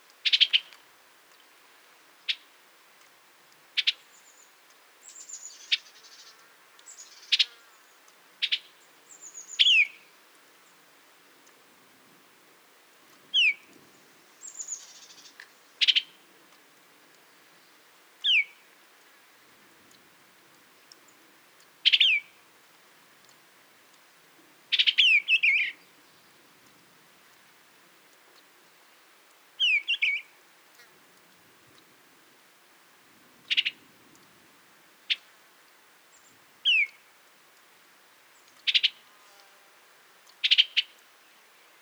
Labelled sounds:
Eastern Bluebird (Sialia sialis)
- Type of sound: call